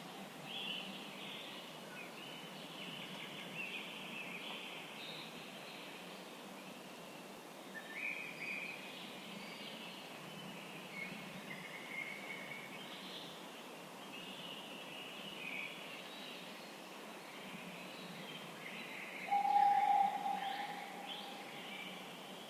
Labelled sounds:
Tawny Owl (Strix aluco)
- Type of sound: song